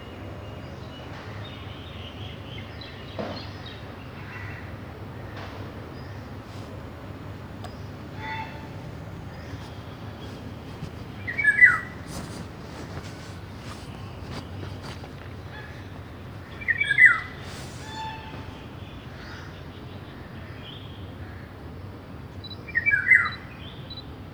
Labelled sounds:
Indian Golden Oriole (Oriolus kundoo)
- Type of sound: call